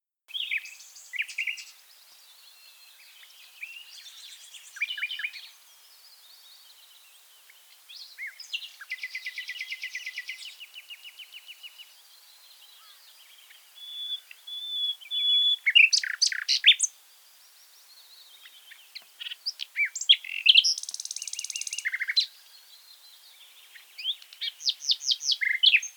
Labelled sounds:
Common Nightingale (Luscinia megarhynchos)
- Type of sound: song
- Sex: male
- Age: adult
- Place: Brandenburg (near Zehdenick), Brandenburg, Germany
- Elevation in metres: 50
- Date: 1995-04-30 09:38
- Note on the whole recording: Sony TCD-D7 + ST-3050 + 57cm-parabola; same bird as in XC602143; bird was hidden in willow bush; wav: 48kHz, 16bit; mp3: 320kBps; Filter: HP 500Hz 24dB